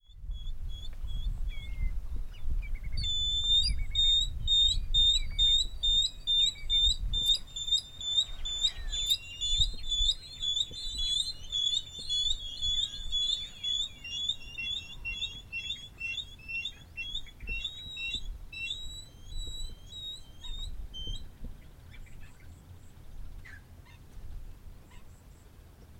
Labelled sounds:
Great Stone-curlew (Esacus recurvirostris)
- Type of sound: call
- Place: Bundala National Park, Sri Lanka
- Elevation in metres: 10
- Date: 2018-12-17 08:30
- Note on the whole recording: Several birds - out of group of c10 - calling from edge of saline ponds; recorded from close range from vehicle